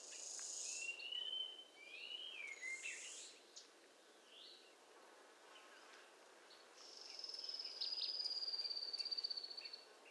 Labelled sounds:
White-striped Woodcreeper (Lepidocolaptes leucogaster)
- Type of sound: song